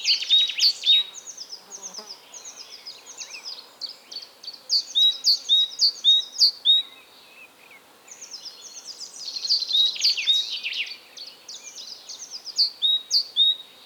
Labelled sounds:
Great Tit (Parus major)
- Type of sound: song